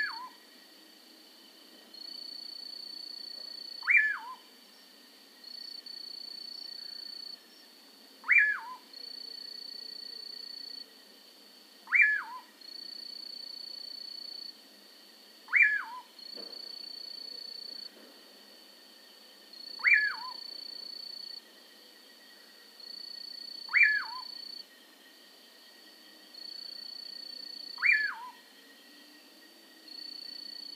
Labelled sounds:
Pauraque (Nyctidromus albicollis)
- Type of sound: song